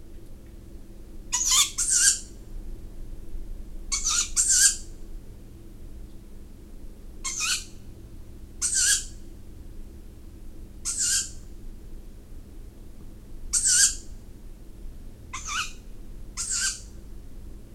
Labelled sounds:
Tawny Owl (Strix aluco)
- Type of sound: begging call